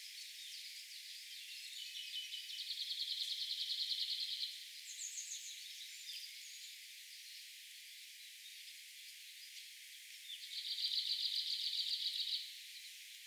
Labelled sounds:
Arctic Warbler (Phylloscopus borealis)
- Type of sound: song